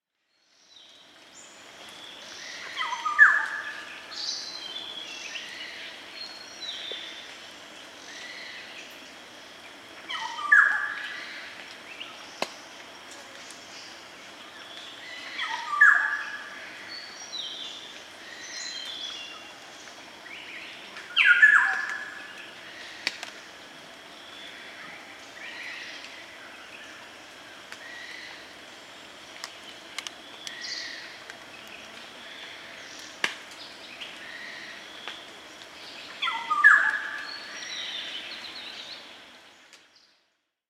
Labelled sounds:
Black-hooded Oriole (Oriolus xanthornus)
- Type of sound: call, song
- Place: Huai Kha Khaeng Wildlife Sanctuary, Amphoe Mae Poen, Chang Wat Nakhon Sawan, Thailand
- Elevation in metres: 220
- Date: 2014-12-07 16:30